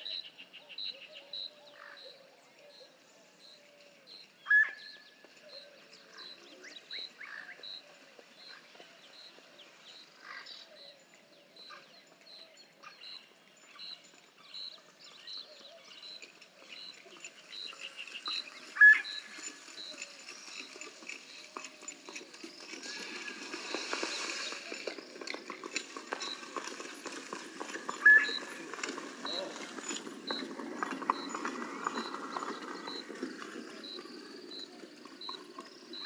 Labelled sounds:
Elegant Quail (Callipepla douglasii)